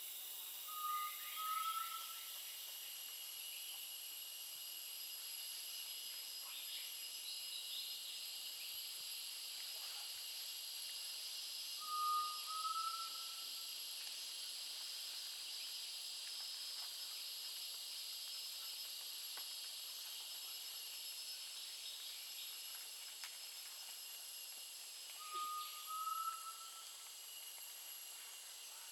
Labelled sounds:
Bornean Peacock-Pheasant (Polyplectron schleiermacheri)
- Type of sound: song
- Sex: male
- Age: adult
- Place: Beluran District (near Beluran), Bahagian Sandakan, Sabah, Malaysia
- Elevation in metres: 700
- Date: 2023-03-26 11:23